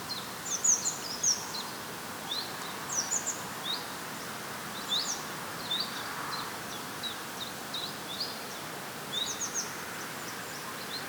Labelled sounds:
Grey Wagtail (Motacilla cinerea)